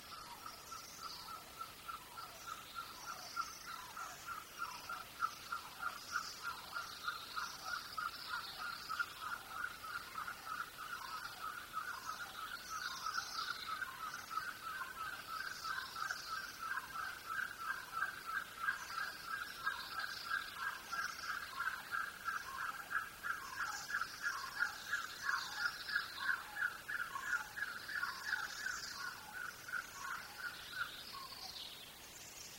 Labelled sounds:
Red-breasted Partridge (Arborophila hyperythra)
- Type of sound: call, song
- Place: Mount Kinabalu, Bukit Ular trail, Sabah, Borneo, Malaysia
- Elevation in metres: 1900
- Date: 2015-03-29 09:30